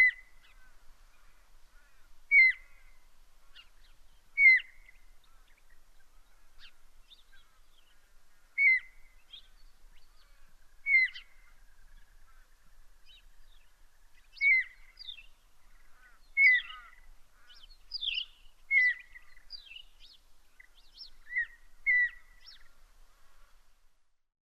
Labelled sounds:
Red-backed Kingfisher (Todiramphus pyrrhopygius)
- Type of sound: call